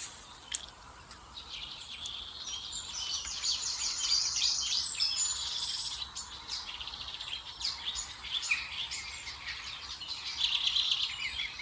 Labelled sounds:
Marsh Warbler (Acrocephalus palustris)